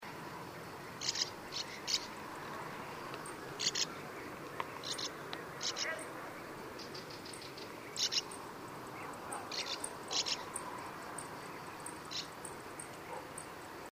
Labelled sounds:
Sand Martin (Riparia riparia)
- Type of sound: flight call
- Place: Flix, La Ribera d'Ebre, Catalunya, Spain
- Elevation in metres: 40
- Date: 2020-08-26 20:00